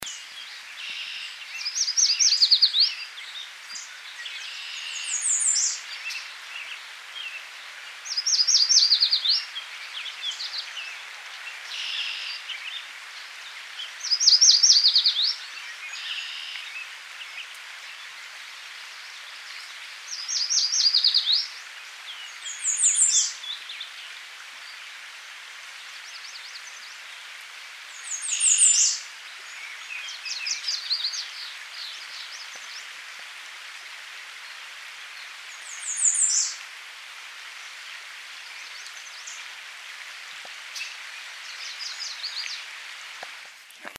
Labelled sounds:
American Yellow Warbler (Setophaga aestiva)
- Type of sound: song
- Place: S of Old Mine Rd X Millbrook Rd, Delaware Water Gap area, Warren Co., NJ, United States
- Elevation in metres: 130
- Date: 2012-05-18 11:45
- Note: Natural A, then B song from a bird about 10m up in sugar maple at edge of power line cut by creek